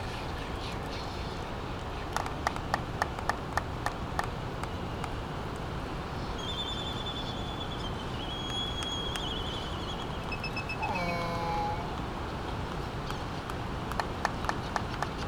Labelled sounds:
Laysan Albatross (Phoebastria immutabilis)
- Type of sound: display